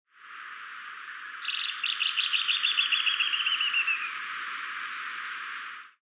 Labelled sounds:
Narrow-billed Woodcreeper (Lepidocolaptes angustirostris)